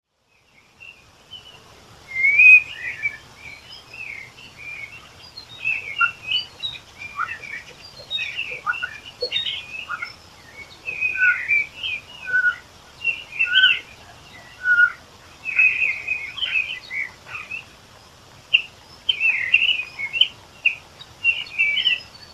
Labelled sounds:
Common Starling (Sturnus vulgaris)
- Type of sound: song
- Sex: male
- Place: Belchovi nivi, Strelcha, Pazardzhik Province, Bulgaria
- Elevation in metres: 480
- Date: 2016-03-22 17:09